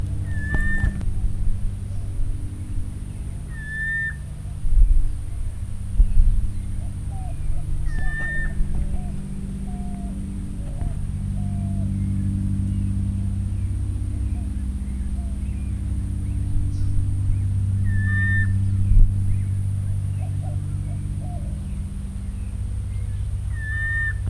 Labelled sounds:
Lesser Ground Cuckoo (Morococcyx erythropygus)
- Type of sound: call
- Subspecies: erythropygus
- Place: Orotina area, Costa Rica
- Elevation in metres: 50
- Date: 2022-04-24 08:00